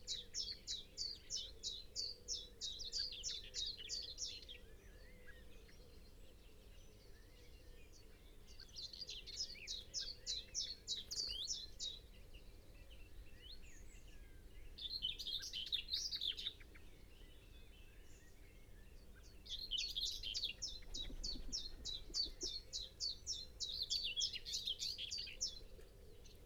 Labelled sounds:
Common Chiffchaff (Phylloscopus collybita)